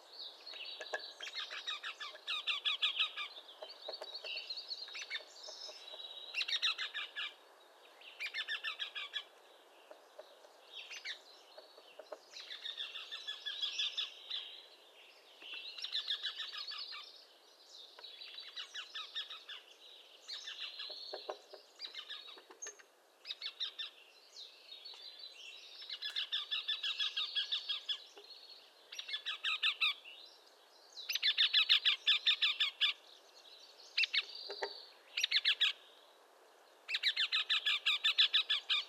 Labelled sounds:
Hairy Woodpecker (Leuconotopicus villosus)
- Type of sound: alarm call